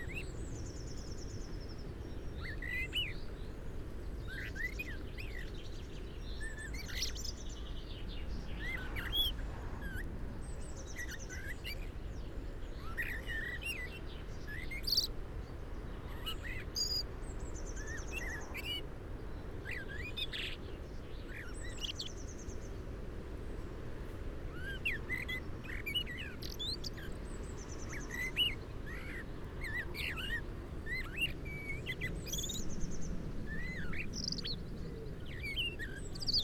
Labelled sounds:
Common Blackbird (Turdus merula)
- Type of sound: song